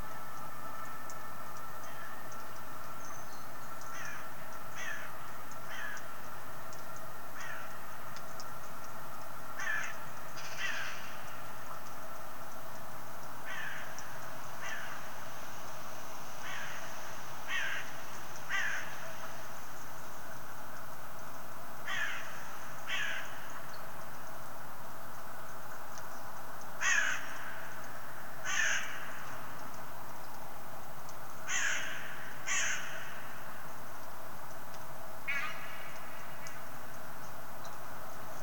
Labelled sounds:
Hooded Crow (Corvus cornix)
- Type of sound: flight call
- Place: sttv (near Frederiksberg), Frederiksberg Municipality, Capital Region of Denmark, Denmark
- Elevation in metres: 10
- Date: 2023-12-28 06:40